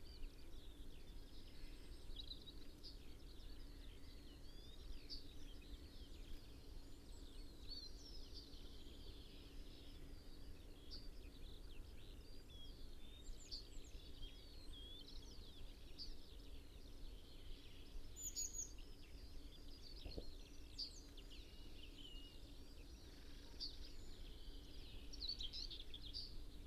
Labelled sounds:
Eurasian Blue Tit (Cyanistes caeruleus)
- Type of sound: call